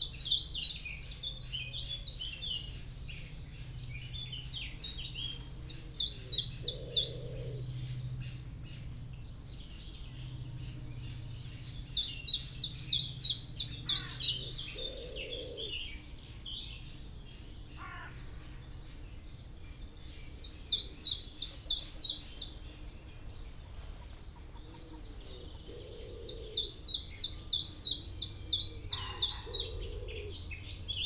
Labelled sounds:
Common Chiffchaff (Phylloscopus collybita)
- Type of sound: song